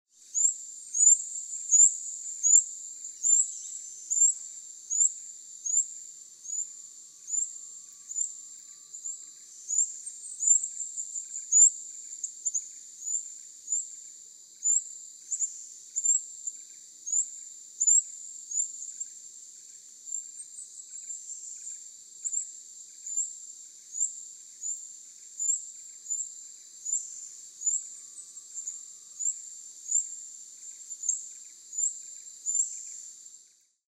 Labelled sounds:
Fiery Minivet (Pericrocotus igneus)